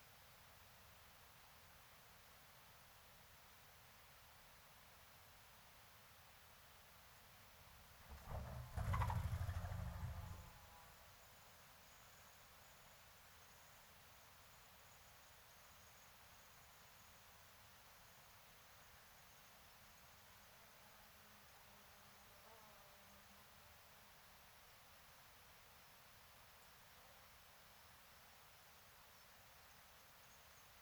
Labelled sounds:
White-rumped Swift (Apus caffer)
- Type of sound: begging call